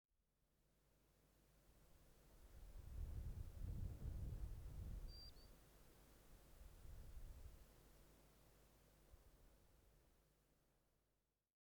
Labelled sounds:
Common Sandpiper (Actitis hypoleucos)
- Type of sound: nocturnal flight call
- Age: adult
- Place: Rùm, Highland Council, Scotland, United Kingdom
- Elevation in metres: 10
- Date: 2022-04-25 22:58